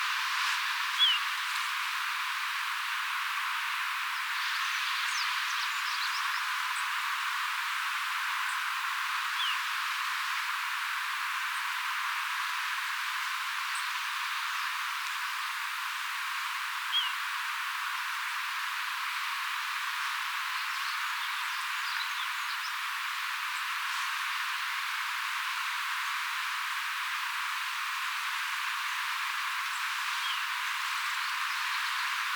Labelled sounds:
Little Ringed Plover (Charadrius dubius)
- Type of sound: call
- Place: Baikal Ringing Station, Tankhoy, Irkutsk, Russian Federation
- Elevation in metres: 440
- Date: 2018-05-18 08:21